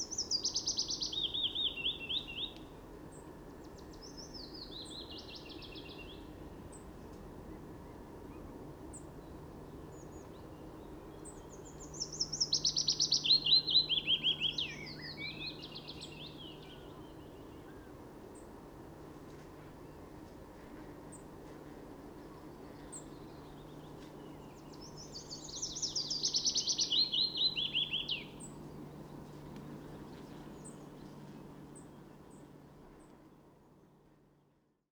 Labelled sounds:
Willow Warbler (Phylloscopus trochilus)
- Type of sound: song